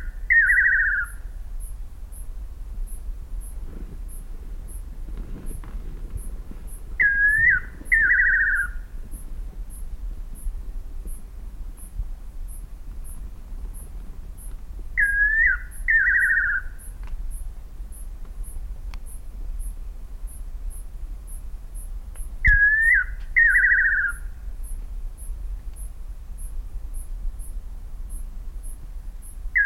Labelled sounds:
Black-shouldered Nightjar (Caprimulgus nigriscapularis)
- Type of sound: song